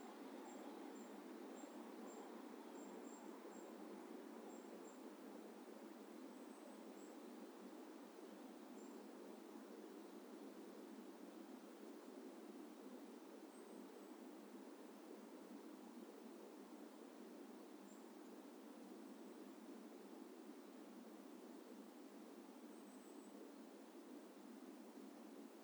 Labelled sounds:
Goldcrest (Regulus regulus)
- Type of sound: call